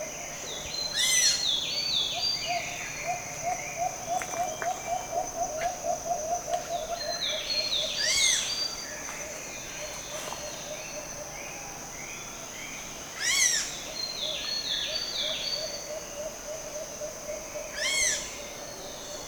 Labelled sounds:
Streak-breasted Bulbul (Hypsipetes siquijorensis)
- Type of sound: call
- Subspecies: monticola
- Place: Tabunan, Cebu, Philippines
- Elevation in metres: 500
- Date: 2014-03-20 07:00